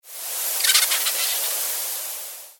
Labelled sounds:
Black-crested Finch (Lophospingus pusillus)
- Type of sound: song
- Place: San Jose de Las Salinas, Tulumba, Cordoba, Argentina
- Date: 2007-03-06